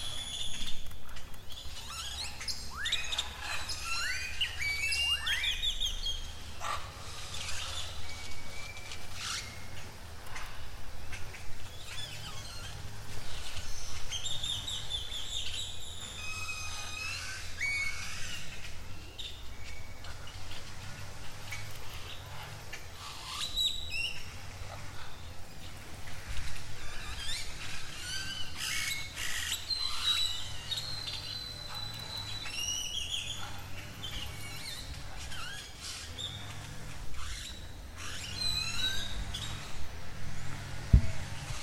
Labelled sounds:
Great-tailed Grackle (Quiscalus mexicanus)
- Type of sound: call